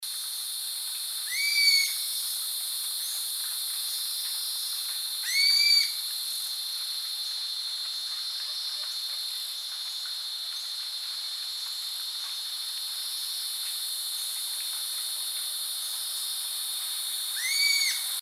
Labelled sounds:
Yellowish Bulbul (Hypsipetes everetti)
- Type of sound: call
- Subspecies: everetti
- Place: Near waterfall trail, Samar National Park, Eastern Visayas, Philippines
- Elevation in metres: 190
- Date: 2020-02-21 10:39